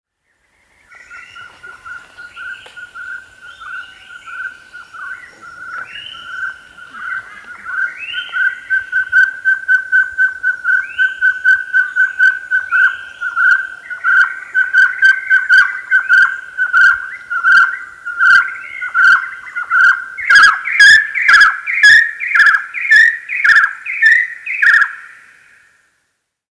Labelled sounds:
Green-legged Partridge (Tropicoperdix chloropus)
- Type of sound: call
- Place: Khao Yai National Park, Nakhon Ratchasima, Thailand
- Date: 2000-02-19